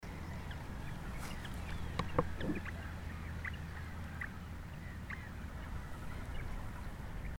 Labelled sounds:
Silvery Grebe (Podiceps occipitalis)
- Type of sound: call
- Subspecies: occipitalis
- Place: Lagunas Sanitarias de General Pico, Maraco, La Pampa, Argentina
- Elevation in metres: 120
- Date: 2011-11-09 16:55